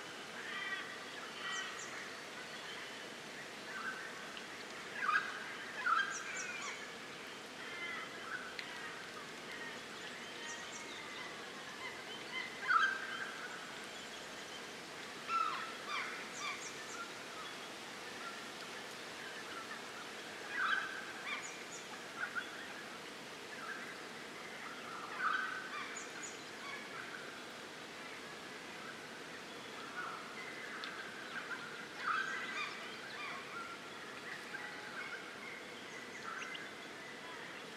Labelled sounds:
Noisy Friarbird (Philemon corniculatus)